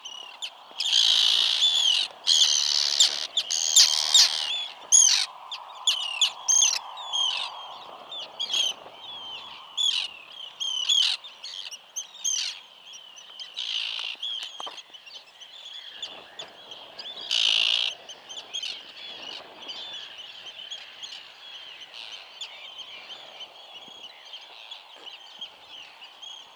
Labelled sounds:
Arctic Tern (Sterna paradisaea)
- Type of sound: call
- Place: Rif, Iceland
- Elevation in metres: 10
- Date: 2018-07-17 18:00